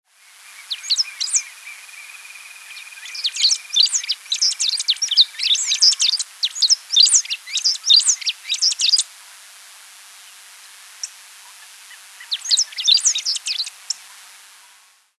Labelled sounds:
Pampa Finch (Embernagra platensis)
- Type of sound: song
- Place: Partido de Saladillo, Buenos Aires, Argentina